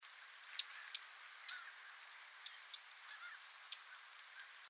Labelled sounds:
Dusky Warbler (Phylloscopus fuscatus)
- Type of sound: call
- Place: Police, Western Pomerania, Poland
- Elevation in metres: 0
- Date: 2020-03-23 09:30
- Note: identification confirmed by Polish Rarities Committee